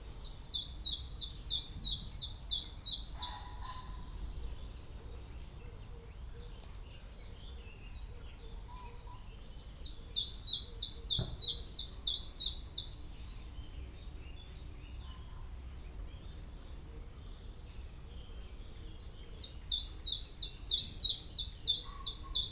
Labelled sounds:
Common Chiffchaff (Phylloscopus collybita)
- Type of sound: song